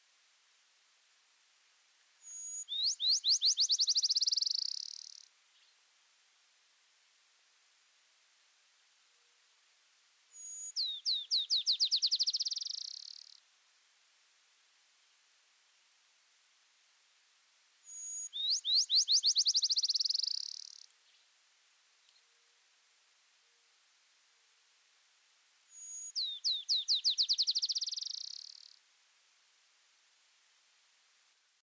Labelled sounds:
Black-chinned Sparrow (Spizella atrogularis)
- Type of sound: song